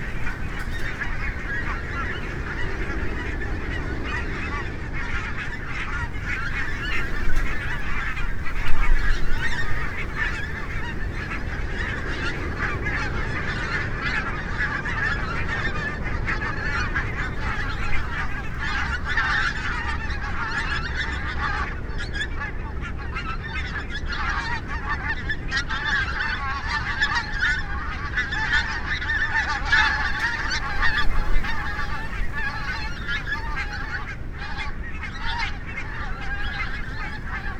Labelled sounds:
Barnacle Goose (Branta leucopsis)